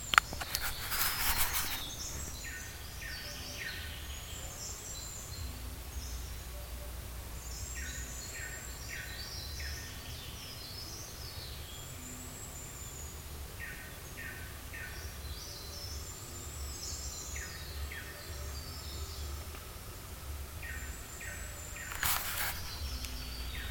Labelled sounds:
Greater Racket-tailed Drongo (Dicrurus paradiseus)
- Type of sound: call
- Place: Mt Ijen East Java, Indonesia
- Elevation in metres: 1400
- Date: 2017-09-06 06:30